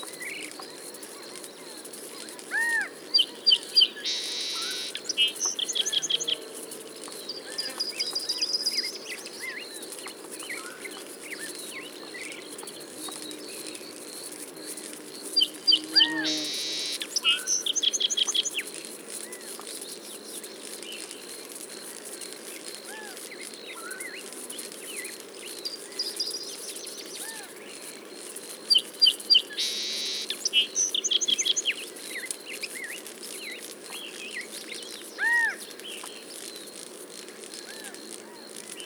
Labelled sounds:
Song Sparrow (Melospiza melodia)
- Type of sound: song